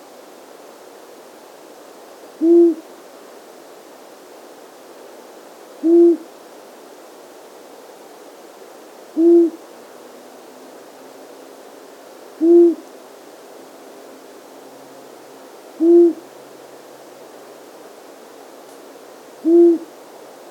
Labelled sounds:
Long-eared Owl (Asio otus)
- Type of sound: song